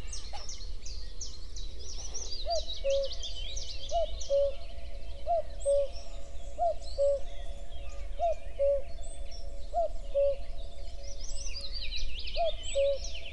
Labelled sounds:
Common Cuckoo (Cuculus canorus)
- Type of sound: song